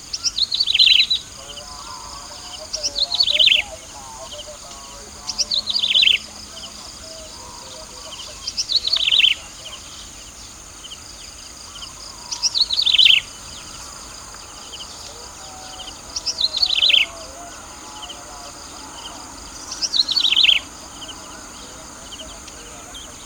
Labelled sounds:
Yellow-bellied Prinia (Prinia flaviventris)
- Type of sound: song